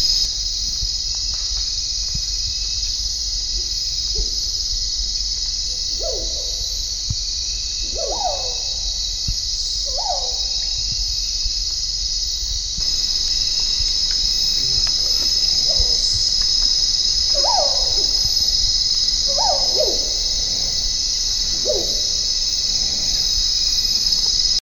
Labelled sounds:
Mottled Owl (Strix virgata)
- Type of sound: call